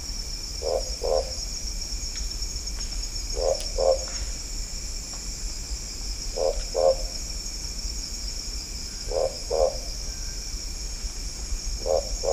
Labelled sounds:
Australian Boobook (Ninox boobook)
- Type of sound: song